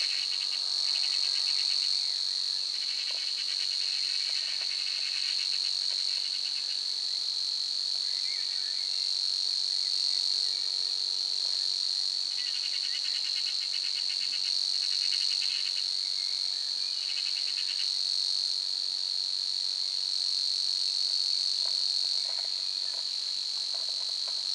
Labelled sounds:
Savi's Warbler (Locustella luscinioides)